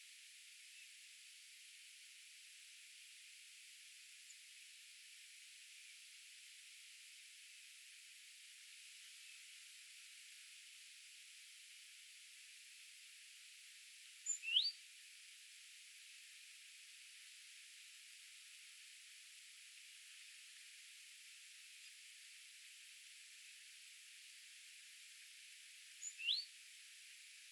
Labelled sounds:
Great Tit (Parus major)